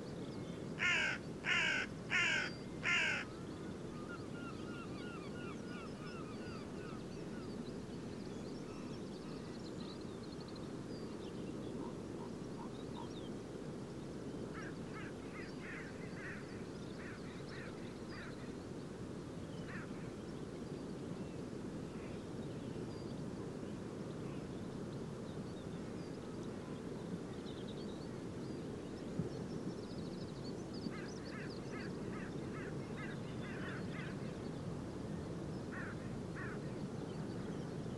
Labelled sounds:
Dunnock (Prunella modularis)
- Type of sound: song